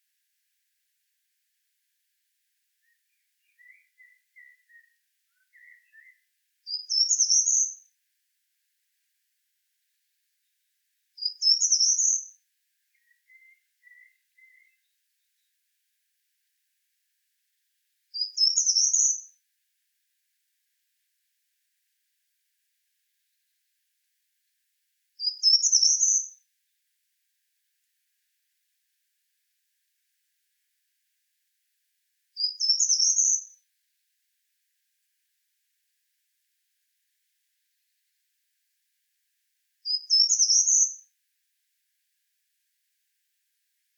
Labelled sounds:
Short-toed Treecreeper (Certhia brachydactyla)
- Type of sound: song